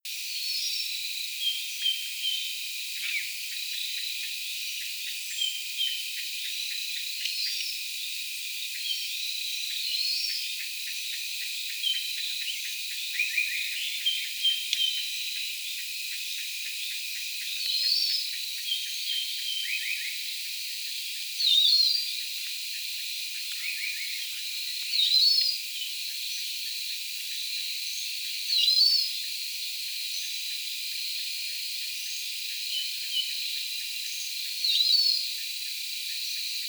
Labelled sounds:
Kipengere Seedeater (Crithagra melanochroa)
- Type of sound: call
- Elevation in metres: 2160
- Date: 2007-03-07
- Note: Volume increased ans high filter used. Kipengere seed-eater at 0.3s, 07.3s, 09.8s etc